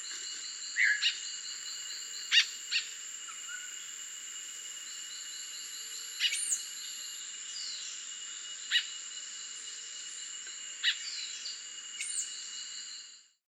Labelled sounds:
Scarlet-rumped Tanager (Ramphocelus passerinii)
- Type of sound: call